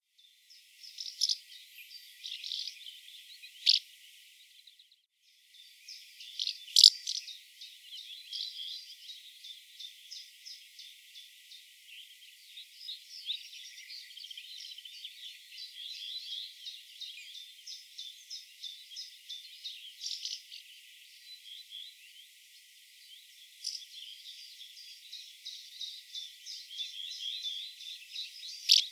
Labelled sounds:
Common House Martin (Delichon urbicum)
- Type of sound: flight call
- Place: Suederholmer Moor 2, Heide, Dithmarschen, Germany
- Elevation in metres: 0
- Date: 2013-06-10 17:48
- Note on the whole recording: Birds flying over a bog pond